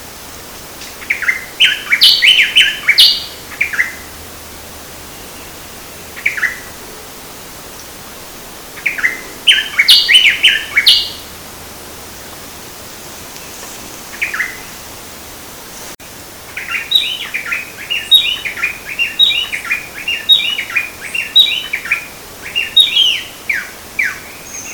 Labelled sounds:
Long-billed Wren (Cantorchilus longirostris)